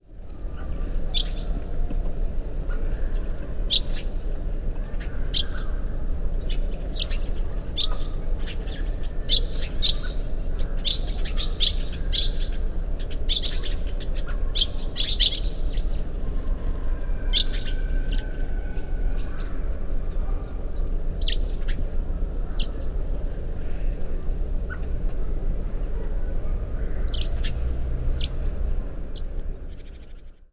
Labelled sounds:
Eurasian Tree Sparrow (Passer montanus)
- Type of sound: call
- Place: Jönköping, Jönköpings län, Sweden
- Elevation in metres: 220
- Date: 2015-02-04 11:00